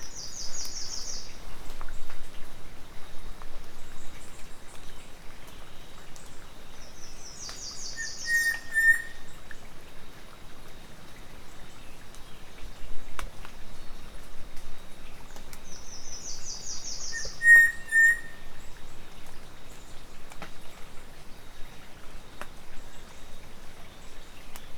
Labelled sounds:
Yellow-breasted Antpitta (Grallaria flavotincta)
- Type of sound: song